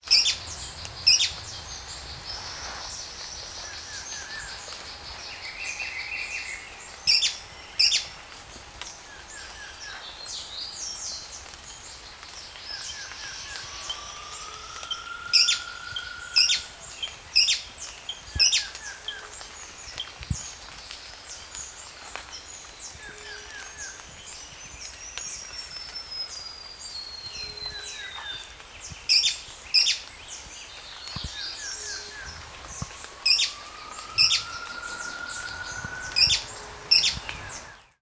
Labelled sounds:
Serra do Mar Tyrannulet (Phylloscartes difficilis)
- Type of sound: call
- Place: Estrada das Agulhas Negras, Parque Nacional Itatiaia, Itamonte, Minas Gerais, Brazil
- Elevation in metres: 1900
- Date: 2012-11-15 07:20